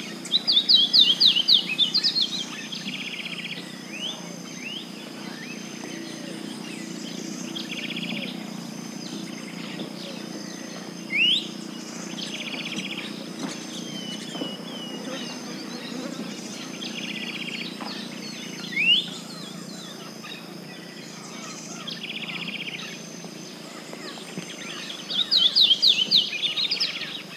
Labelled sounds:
Masked Yellowthroat (Geothlypis aequinoctialis)
- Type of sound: song